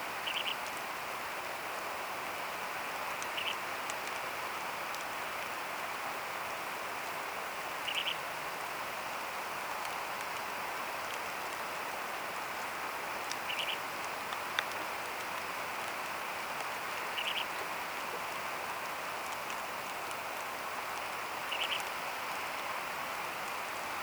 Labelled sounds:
Kentish Plover (Charadrius alexandrinus)
- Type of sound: song